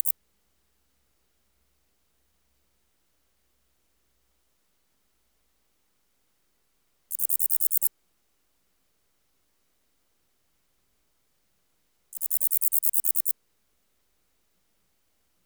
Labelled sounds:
Croatian Meadow Bush-cricket (Bicolorana kraussi)
- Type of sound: calling song